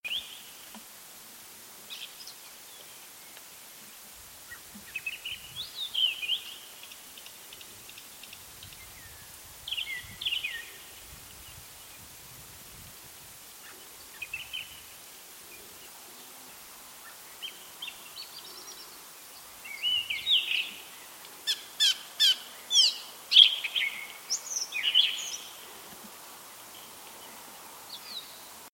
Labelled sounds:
Mocking Cliff Chat (Thamnolaea cinnamomeiventris)
- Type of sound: song
- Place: Grahamstown, Western District, Eastern Cape, South Africa
- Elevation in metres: 600
- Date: 2015-09-06 15:30
- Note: Bird seen calling from a rock on the top of a large quarry on a clear calm afternoon